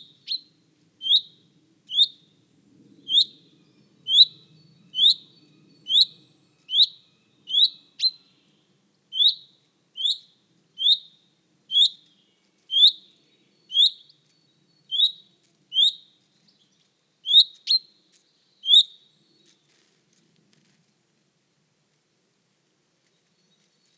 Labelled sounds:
Common Chaffinch (Fringilla coelebs)